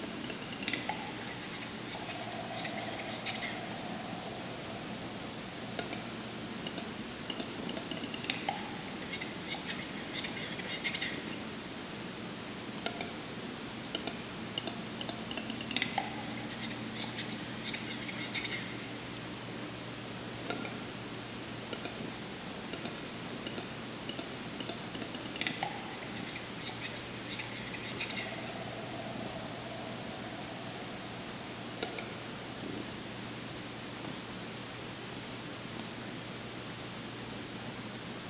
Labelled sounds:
Western Capercaillie (Tetrao urogallus)
- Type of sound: song